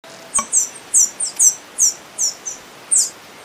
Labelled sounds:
Blue Dacnis (Dacnis cayana)
- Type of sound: flight call
- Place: Porto Franco, Maranhão Ecopousada Brasil, Brazil
- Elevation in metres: 280
- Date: 2018-07-16 7:59